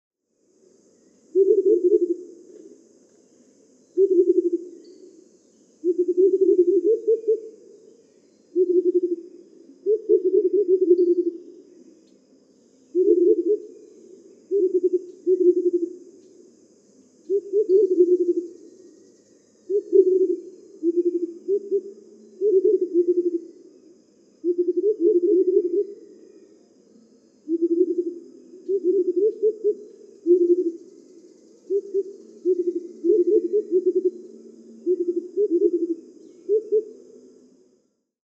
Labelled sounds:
Rufous Motmot (Baryphthengus martii)
- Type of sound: song
- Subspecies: semirufus
- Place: Two tanks road, Chiriqui Grande, Panama
- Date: 2015-03-05 06:00